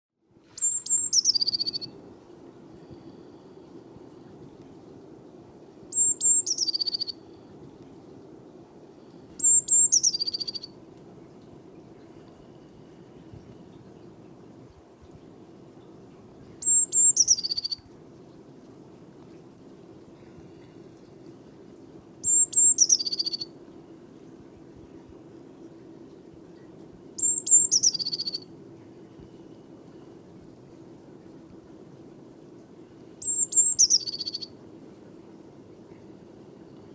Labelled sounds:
Eurasian Blue Tit (Cyanistes caeruleus)
- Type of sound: song
- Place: Stange, Hedmark, Norway
- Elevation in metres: 150
- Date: 2019-02-03 09:57